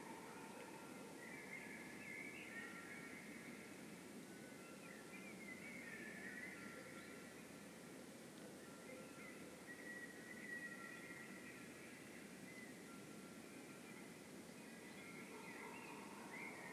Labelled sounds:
Northern Raven (Corvus corax)